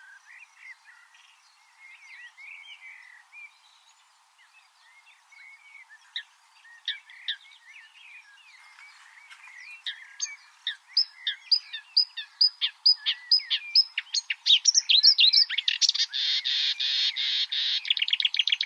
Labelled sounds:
Marsh Warbler (Acrocephalus palustris)
- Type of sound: song